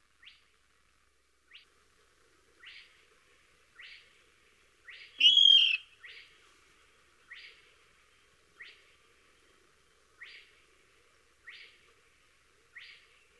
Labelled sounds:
Water Rail (Rallus aquaticus)